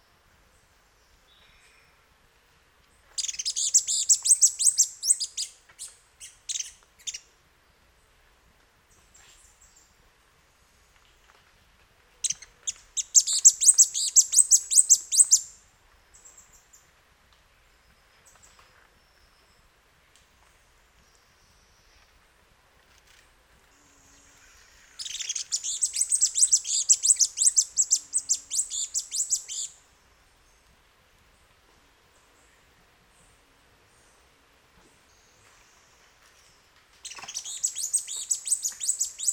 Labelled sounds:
Orange-crested Flycatcher (Myiophobus phoenicomitra)
- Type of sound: call